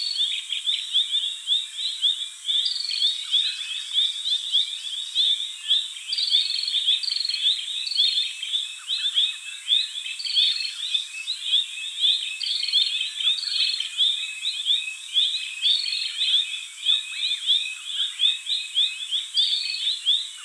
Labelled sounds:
Bar-throated Apalis (Apalis thoracica)
- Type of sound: song